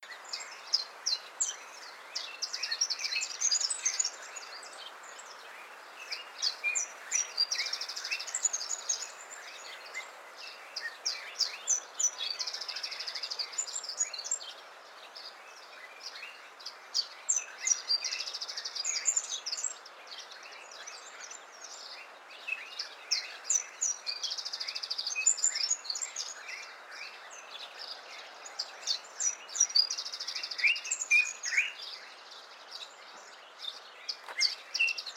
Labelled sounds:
Purple-banded Sunbird (Cinnyris bifasciatus)
- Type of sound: song
- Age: adult
- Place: Marracuene, Maputo, Mozambique
- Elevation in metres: 10
- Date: 2019-12-21 05:30
- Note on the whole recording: Sunbird heard singing from a tree in a campsite early in the morning in the dawn chorus